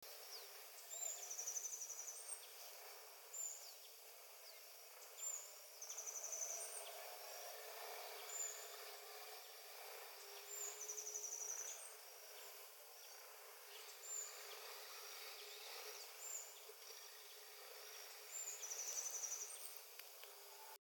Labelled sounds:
Temminck's Seedeater (Sporophila falcirostris)
- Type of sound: flight call
- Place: Bertioga, São Paulo, Brazil
- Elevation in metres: 10
- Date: 2021-06-25 07:00